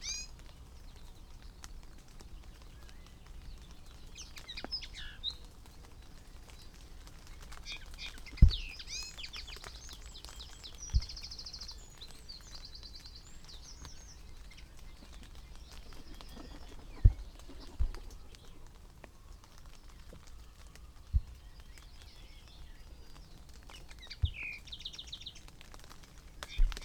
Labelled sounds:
Common Linnet (Linaria cannabina)
- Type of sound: song